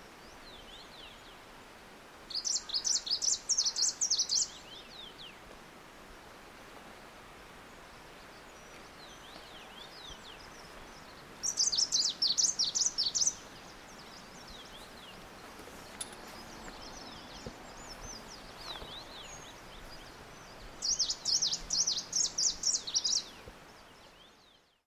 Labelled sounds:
Greenish Warbler (Phylloscopus trochiloides)
- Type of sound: song